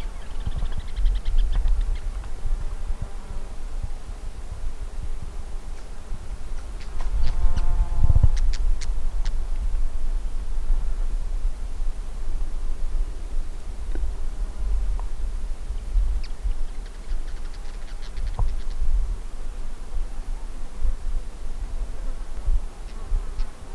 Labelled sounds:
Chestnut-collared Swift (Streptoprocne rutila)
- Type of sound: flight call